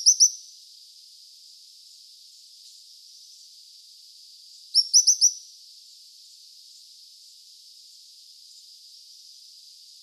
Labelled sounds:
Tropical Kingbird (Tyrannus melancholicus)
- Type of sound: call